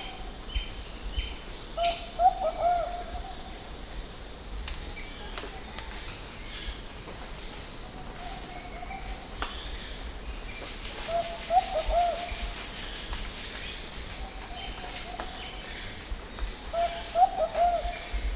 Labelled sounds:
Short-billed Pigeon (Patagioenas nigrirostris)
- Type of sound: song